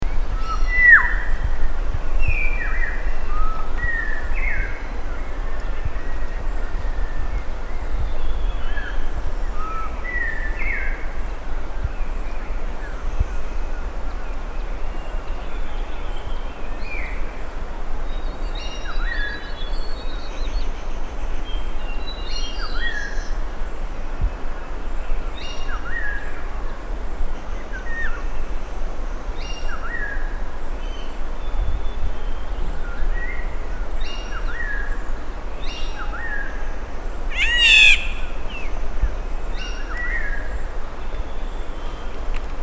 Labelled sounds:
Maroon Oriole (Oriolus traillii)
- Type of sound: call, song
- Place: Eaglenest Wildlife Sanctuary, Arunachal Pradesh, India
- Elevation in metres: 2150
- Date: 2012-04-21 16:00